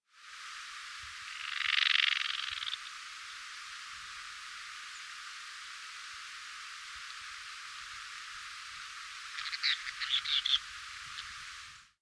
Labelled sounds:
Striated Earthcreeper (Geocerthia serrana)
- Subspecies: serrana